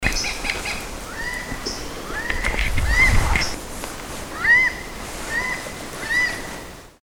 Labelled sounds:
Gundlach's Hawk (Accipiter gundlachi)
- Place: Asiento Santo Thomãs, Cienaga de Zapata, Matanzas, Cuba
- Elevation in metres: 10
- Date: 2021-01-31 10:30